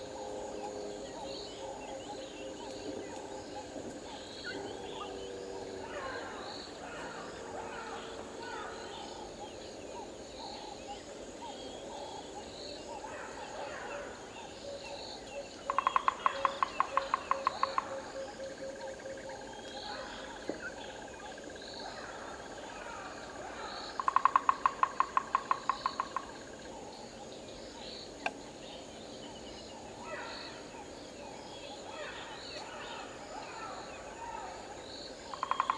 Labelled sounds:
Bearded Woodpecker (Chloropicus namaquus)
- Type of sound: drumming